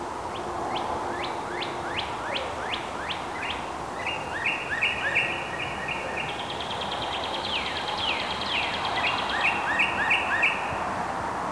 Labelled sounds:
Northern Cardinal (Cardinalis cardinalis)
- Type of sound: song
- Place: Dot & Brooks Evert Trail, Burlington County, NJ, United States
- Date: 1998-04-29